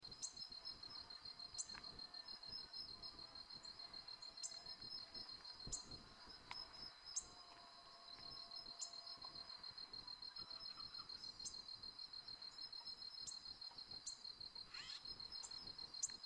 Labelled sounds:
Nashville Warbler (Leiothlypis ruficapilla)
- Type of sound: call
- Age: adult
- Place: Rancho Tierra Colorada, Mexico
- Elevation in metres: 800
- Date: 2021-11-18 08:00